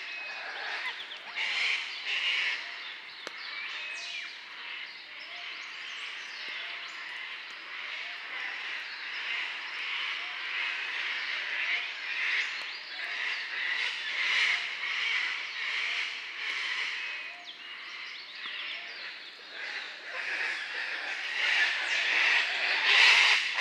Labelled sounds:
Sulphur-crested Cockatoo (Cacatua galerita)
- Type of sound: call